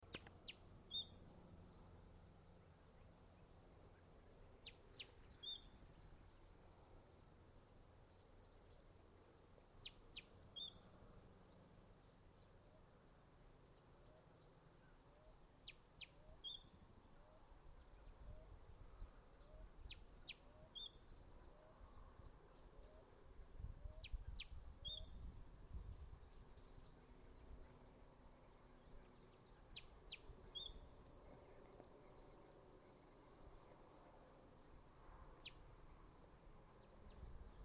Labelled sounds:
Cinnamon-tailed Sparrow (Peucaea sumichrasti)
- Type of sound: song
- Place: KM244 Tehuantepec-Oaxaca highway, Oaxaca, Mexico
- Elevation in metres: 86
- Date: 2010-06-30 7:12
- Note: fourth of four different song types from same individual